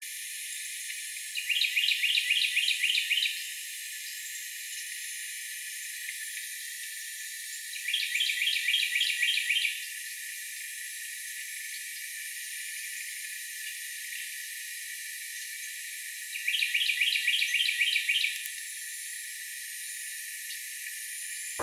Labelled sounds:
Carolina Wren (Thryothorus ludovicianus)
- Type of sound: song
- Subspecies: ludovicianus
- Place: Whiteville, Columbus, North Carolina, United States
- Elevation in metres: 20
- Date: 2000-10-19 08:30